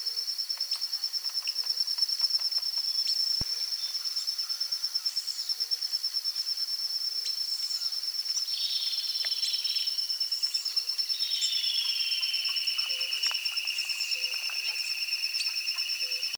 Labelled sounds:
Varzea Thrush (Turdus sanchezorum)
- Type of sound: calls (2 types)